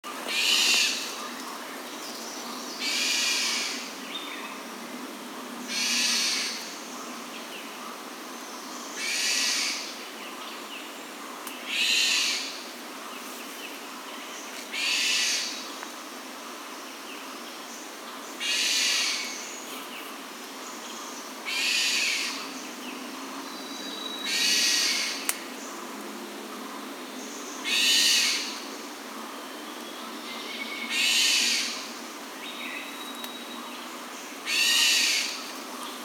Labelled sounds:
Maroon Oriole (Oriolus traillii)
- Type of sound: call
- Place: KM 34.5 Trail, Doi Inthanon National Park, Thailand
- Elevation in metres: 1600
- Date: 2019-01-12 08:30